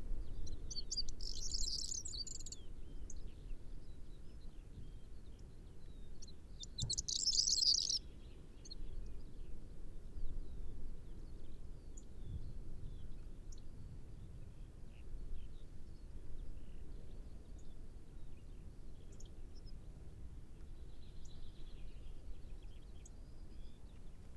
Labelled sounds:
Corn Bunting (Emberiza calandra)
- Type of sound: song